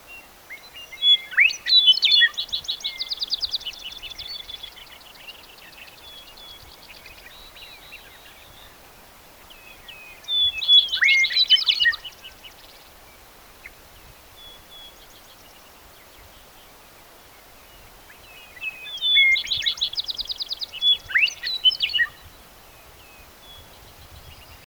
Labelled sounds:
Western Meadowlark (Sturnella neglecta)
- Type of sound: song